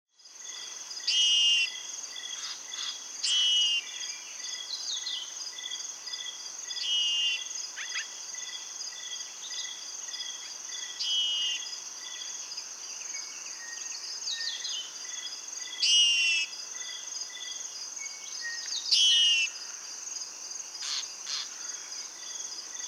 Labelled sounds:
Souza's Shrike (Lanius souzae)
- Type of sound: call
- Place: Jellis' Farm (Lazy J Ranch), Lusaka, Zambia
- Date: 2017-12-16 08:30
- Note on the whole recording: Cold and windy